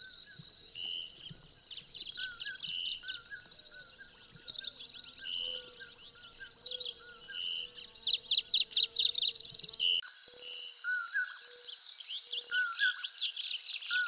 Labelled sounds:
Common Poorwill (Phalaenoptilus nuttallii)